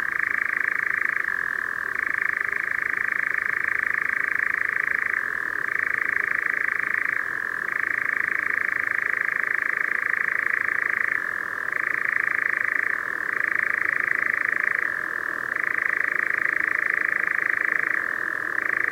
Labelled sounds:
European Nightjar (Caprimulgus europaeus)